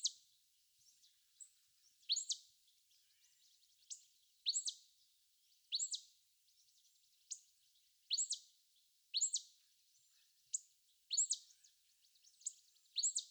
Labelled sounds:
Bridled Sparrow (Peucaea mystacalis)
- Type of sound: song
- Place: San José del Chilar, San Pedro Jaltepetongo, Oaxaca, Mexico
- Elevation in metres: 750
- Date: 2021-10-02 07:00